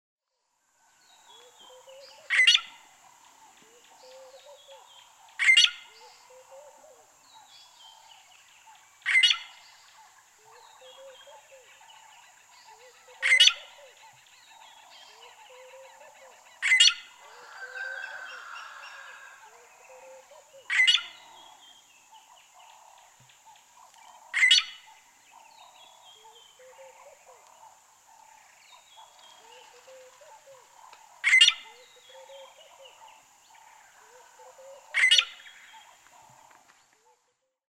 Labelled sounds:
Fork-tailed Drongo (Dicrurus adsimilis)
- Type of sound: call
- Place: Omaruru area west, Namibia
- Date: 2016-11-11 7:00